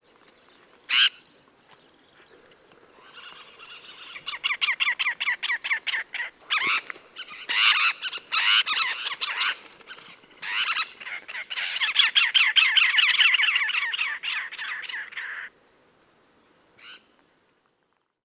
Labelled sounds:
Great Spotted Cuckoo (Clamator glandarius)
- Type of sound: call
- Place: West Jaraicejo, Extremadura, Spain
- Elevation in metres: 440
- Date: 2013-04-02 19:03